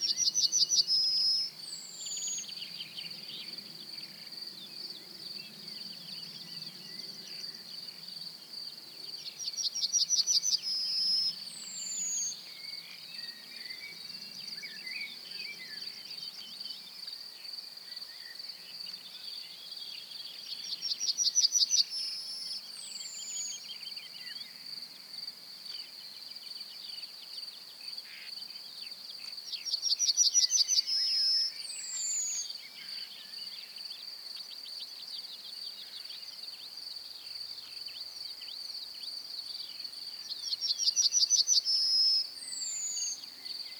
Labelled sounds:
Yellowhammer (Emberiza citrinella)
- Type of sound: song